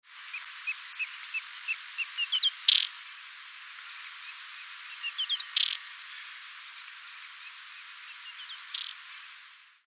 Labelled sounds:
Bearded Tachuri (Polystictus pectoralis)
- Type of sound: song
- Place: Gualeguaychu, Entre Rios, Argentina
- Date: 2003-11-13